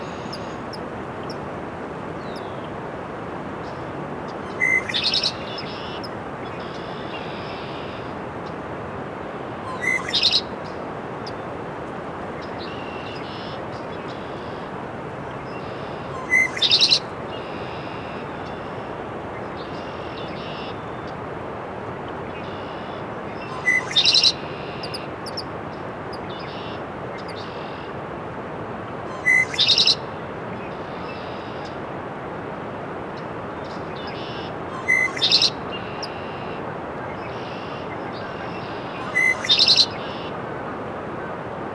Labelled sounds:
Red-winged Blackbird (Agelaius phoeniceus)
- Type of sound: call, song
- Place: Ottawa, Ottawa Division, Ontario, Canada
- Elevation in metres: 60
- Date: 2018-03-04 07:00
- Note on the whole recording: Red-winged blackbird singing from a low shrub with calls in between songs. Other red-winged blackbirds are audible in the background. The bird switches to a typical song at 2:35, prior to this, the vocalizations start like a typical song but end with a rattling noise. Recorded using a Sennheiser ME66 and a Tascam DR-05